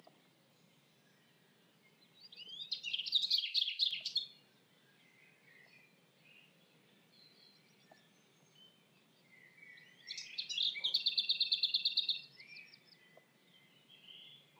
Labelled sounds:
Lesser Whitethroat (Curruca curruca)
- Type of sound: song
- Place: Oder-Spree (near Storkow (Mark)), Brandenburg, Germany
- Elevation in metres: 40
- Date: 2022-06-15 04:29